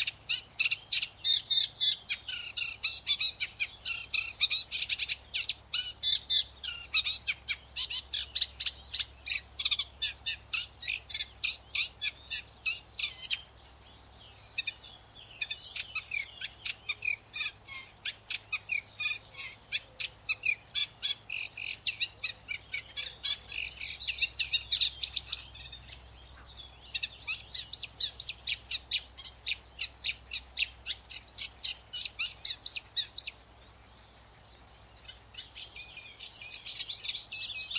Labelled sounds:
Eurasian Reed Warbler (Acrocephalus scirpaceus)
- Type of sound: song